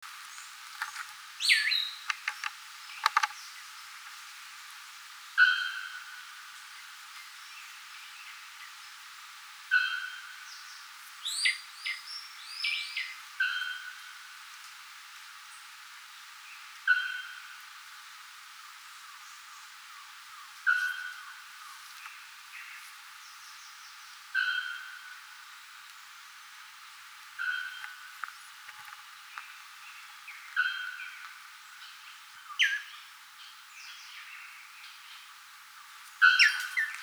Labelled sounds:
Cinnamon-vented Piha (Lipaugus lanioides)
- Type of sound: call, song
- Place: Próximo ao Sítio Kashmir, Brazil
- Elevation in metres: 700
- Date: 2020-09-19 14:30